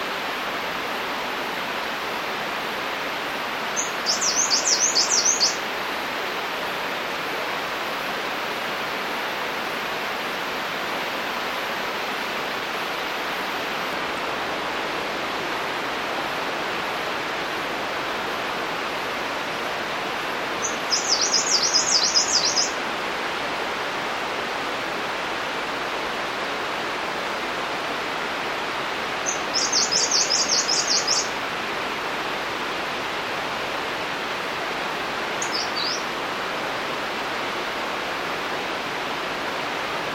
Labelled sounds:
Blyth's Leaf Warbler (Phylloscopus reguloides)
- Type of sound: song